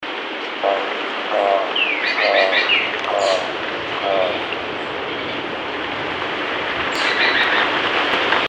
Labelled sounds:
Gould's Toucanet (Selenidera gouldii)
- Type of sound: song
- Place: Serra de Baturité, Ceará, Brazil
- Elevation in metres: 1050
- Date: 2006-01-06 11:50
- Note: First few notes were cut off